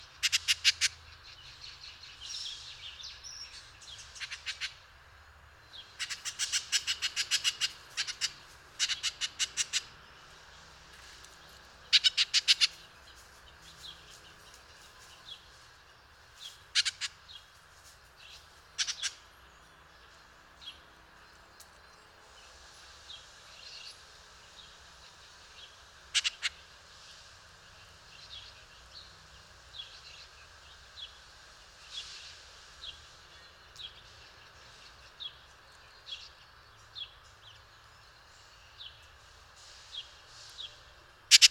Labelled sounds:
Black-backed Oriole (Icterus abeillei)
- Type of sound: call
- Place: Mx, Distrito Federal, Lomas de Bezares, Calle Colina, Mexico
- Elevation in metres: 2400
- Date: 2019-03-18 09:30
- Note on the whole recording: wildtronics mono amplified tascam dr05 about id, it's a young male. It could be Bullock's, but comparing with the recording available in XC, i guess it's Black-backed Oriole. Well draw yellow on throat